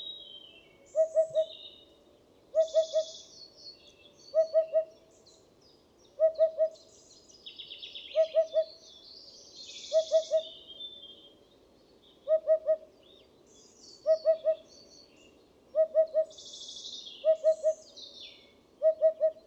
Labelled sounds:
Eurasian Hoopoe (Upupa epops)